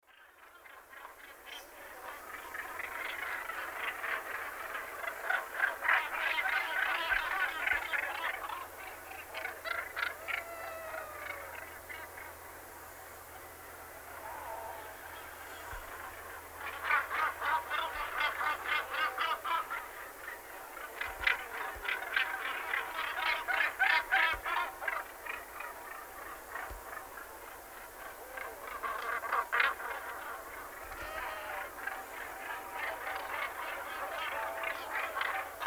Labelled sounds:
Northern Gannet (Morus bassanus)
- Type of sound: call, flight call, song
- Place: Runde, Heroy, MoreogRomsdal, Norway
- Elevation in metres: 200
- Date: 2013-03-24 15:00
- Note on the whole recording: Sounds from a Northern Gannet colony at Runde